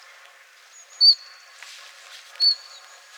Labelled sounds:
Common Chiffchaff (Phylloscopus collybita)
- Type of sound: call
- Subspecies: tristis
- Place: Herblay, Val-d'Oise, Île-de-France, France
- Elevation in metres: 20
- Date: 2019-11-17 09:00